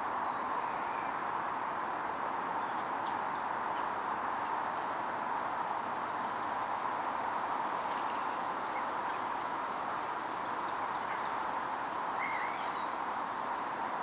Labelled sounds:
Black-headed Gull (Chroicocephalus ridibundus)